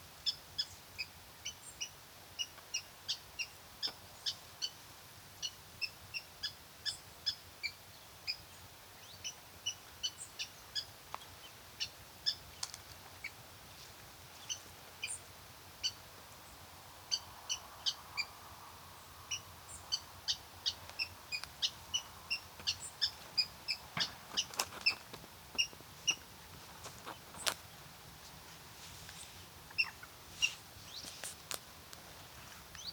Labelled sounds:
Water Rail (Rallus aquaticus)
- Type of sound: call
- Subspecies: aquaticus
- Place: Çatalağıl Köyü, Nilüfer, Bursa, Turkey
- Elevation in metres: 0
- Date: 2015-11-14 11:00
- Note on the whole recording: Recorded using Nokia Lumia 635 with Audio Recorder HiFi app; edited using Audacity - high-pass filter and amplification. Unseen, calling from reedbeds along shores of Uluabat Gölü. Other water rails heard making distinct contact calls nearby (one can be heard in the distance on the recording). A loud contact call later came from the same area as this recording, but after I had turned off the recorder